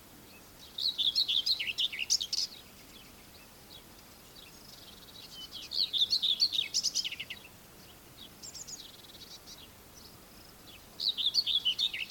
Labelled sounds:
Common Whitethroat (Curruca communis)
- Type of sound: song